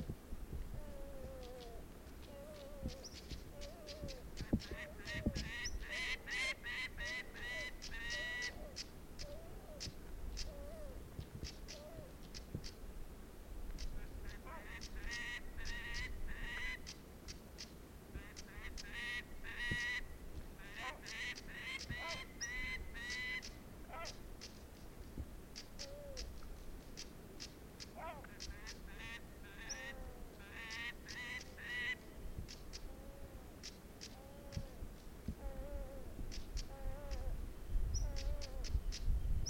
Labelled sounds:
Peregrine Falcon (Falco peregrinus)
- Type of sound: call